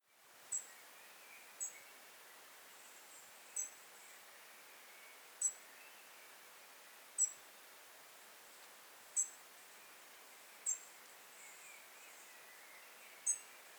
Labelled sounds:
European Robin (Erithacus rubecula)
- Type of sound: call
- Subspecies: rubecula
- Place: Madeira, Portugal
- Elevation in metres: 800
- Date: 2016-04-29 16:15